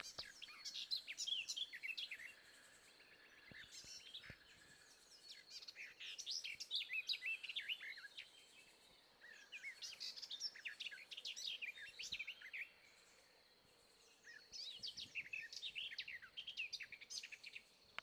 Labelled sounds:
Garden Warbler (Sylvia borin)
- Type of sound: song
- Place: Bas-Vully, See, Fribourg, Switzerland
- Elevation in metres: 440
- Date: 2010-05-10 14:00